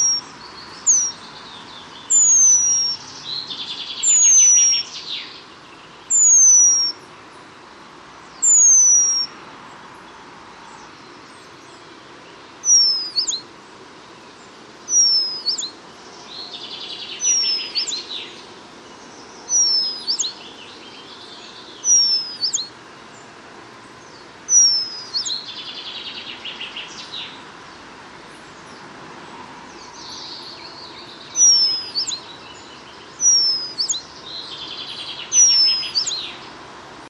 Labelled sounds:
Eurasian Penduline Tit (Remiz pendulinus)